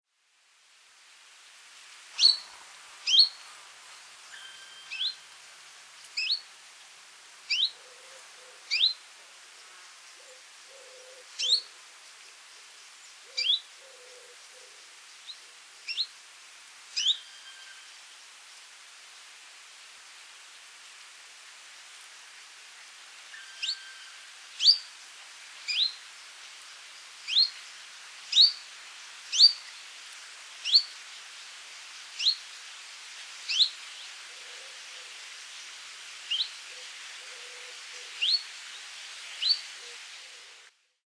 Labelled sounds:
Common Chiffchaff (Phylloscopus collybita)
- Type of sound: call
- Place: Naturpark Stromberg-Heuchelberg, Baden-Württemberg, Germany
- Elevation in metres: 380
- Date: 2014-08-12
- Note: Normal call type T1. Small clearing in mixed forest. Morning, cloudy, occasional showers